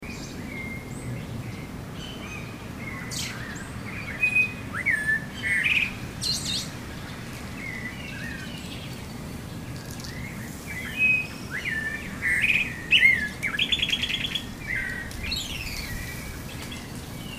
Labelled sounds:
Rufous-backed Thrush (Turdus rufopalliatus)
- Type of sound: song
- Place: Colima, Colima Municipality, Colima, Mexico
- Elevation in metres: 550
- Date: 2022-04-17 11:30